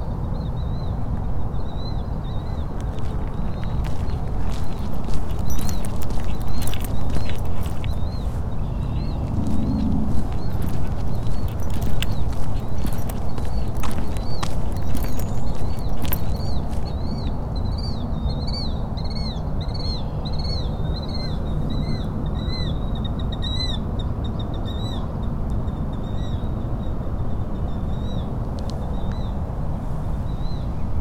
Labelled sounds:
Killdeer (Charadrius vociferus)
- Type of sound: call